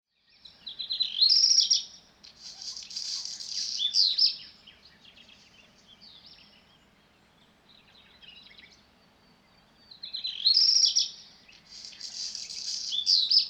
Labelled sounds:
Black Redstart (Phoenicurus ochruros)
- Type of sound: song
- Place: Cordes-sur-Ciel, Tarn, Occitanie, France
- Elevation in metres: 280
- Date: 2022-05-25 05:25